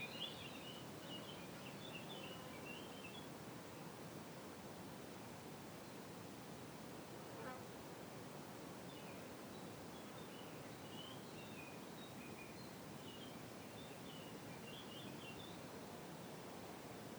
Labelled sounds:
Eurasian Blackcap (Sylvia atricapilla)